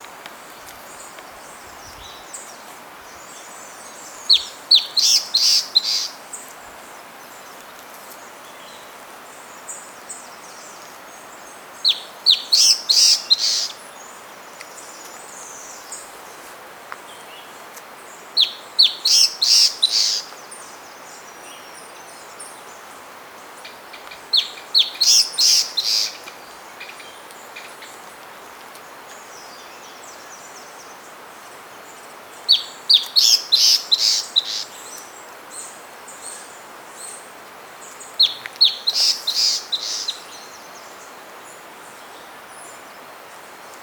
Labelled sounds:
Streak-headed Antbird (Drymophila striaticeps)
- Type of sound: song
- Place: Napo: Río Bermejo valley, Ecuador
- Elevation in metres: 1900
- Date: 2022-02-09 10:00